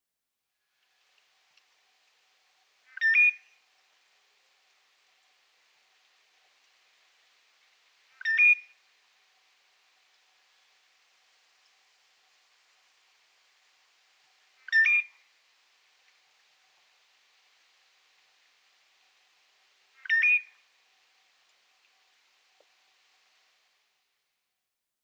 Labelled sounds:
Grey Treepie (Dendrocitta formosae)
- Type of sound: call
- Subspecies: assimilis
- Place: Tambon Pong Nam Ron, Amphoe Fang, Chang Wat Chiang Mai, Thailand
- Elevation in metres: 1600
- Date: 2016-02-29 11:00